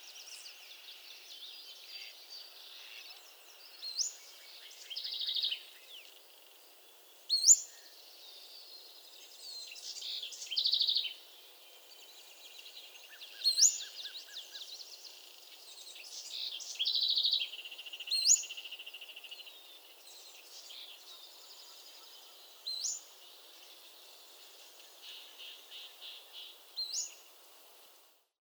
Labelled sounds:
Pacific-slope Flycatcher (Empidonax difficilis)
- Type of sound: call